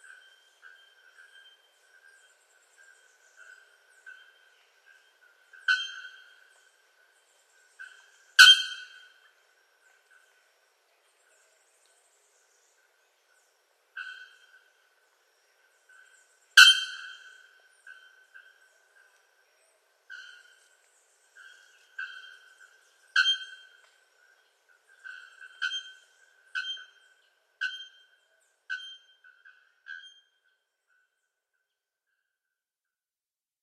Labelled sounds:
Bare-throated Bellbird (Procnias nudicollis)